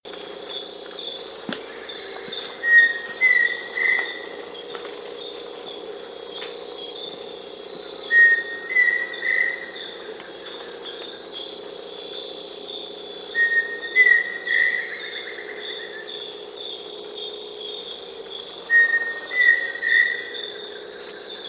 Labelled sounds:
Pheasant Cuckoo (Dromococcyx phasianellus)
- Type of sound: song
- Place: Kapawi Lodge, 170km SE Puyo, Pastaza Province, Ecuador
- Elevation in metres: 260
- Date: 2013-11-08 05:30
- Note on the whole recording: Behind the lodge in primary forest close to the river. Sang from mid-level. Too bad with the noise from the lodge generator in the background!